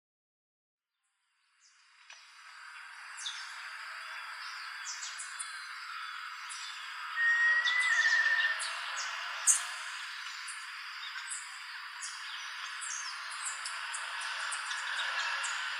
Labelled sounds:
Little Tinamou (Crypturellus soui)
- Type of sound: song
- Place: Reserva Natural la Primavera, Ibagué, Tolima, Colombia
- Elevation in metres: 1100
- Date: 2017-06-09 16:08